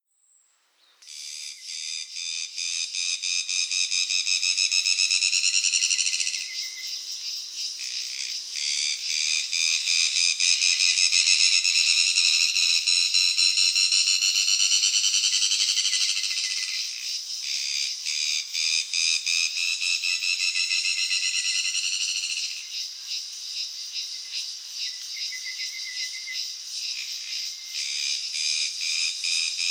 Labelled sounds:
Fire-tufted Barbet (Psilopogon pyrolophus)
- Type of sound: song
- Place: Fraser's Hill, Pahang, Malaysia
- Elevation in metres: 1310
- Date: 1988-02-12 16:30